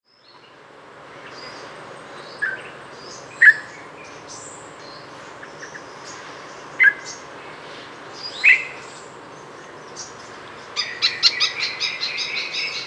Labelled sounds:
Yellow-vented Bulbul (Pycnonotus goiavier)
- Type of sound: call
- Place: Selingan "turtle" Island, Sabah Borneo, Malaysia
- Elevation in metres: 0
- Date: 2014-01-02 16:32